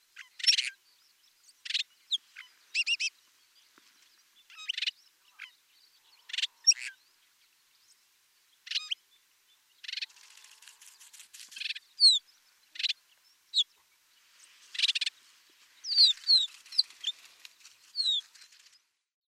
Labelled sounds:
White-rumped Snowfinch (Onychostruthus taczanowskii)
- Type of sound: song